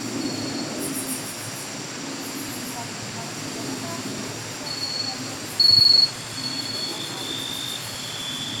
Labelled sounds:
Trellius helverseni
- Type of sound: calling song
- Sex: male
- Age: adult
- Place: Selangor, Ulu Gombak Field Study Centre, 20 km NW Kuala Lumpur, Malaysia
- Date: 1981-03-16 20:00
- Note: Filename: phhe8101.wav; tape no.: U22/81g; Temperatur geschaetzt